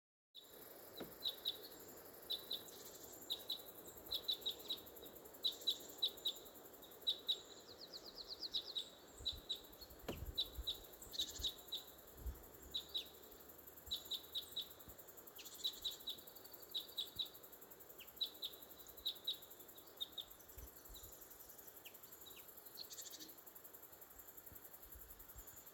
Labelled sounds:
Red Crossbill (Loxia curvirostra)
- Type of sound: call, song
- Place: Casali del Manco, Province of Cosenza, Calabria, Italy
- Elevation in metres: 1400
- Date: 2021-07-13 16:37